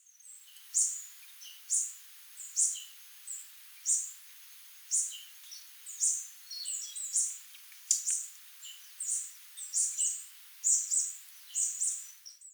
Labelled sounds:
Thick-billed Flowerpecker (Dicaeum agile)
- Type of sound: call
- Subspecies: pallescens
- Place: Phou Phanang (SW slope), Vientiane Prefecture, Laos
- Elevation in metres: 300
- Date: 2022-11-06 09:15
- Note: Several birds (family?) calling while feeding